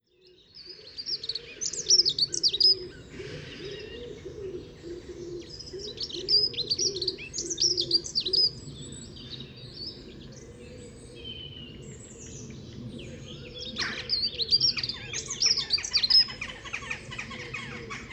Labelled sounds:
Dunnock (Prunella modularis)
- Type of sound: song
- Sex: male
- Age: adult
- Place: Great Britain (near Sully), Vale of Glamorgan, Wales, United Kingdom
- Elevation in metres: 10
- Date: 2024-03-05 10:28